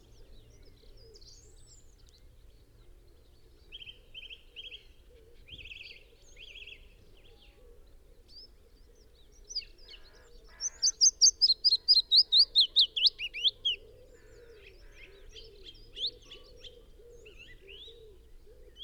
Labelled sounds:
Willow Warbler (Phylloscopus trochilus)